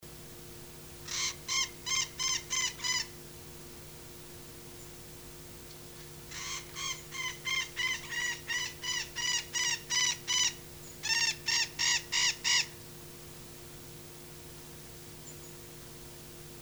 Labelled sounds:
Austral Parakeet (Enicognathus ferrugineus)
- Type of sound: call
- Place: Santa Cruz: Parque Nacional Los Glaciares, Lago Roca, Argentina
- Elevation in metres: 240
- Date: 1984-02-08
- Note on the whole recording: First cut natural, last after playback